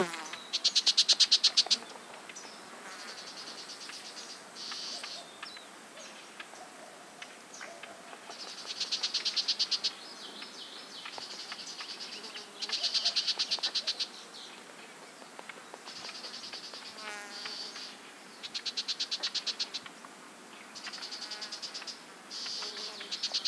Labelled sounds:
Black-tailed Gnatcatcher (Polioptila melanura)
- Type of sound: song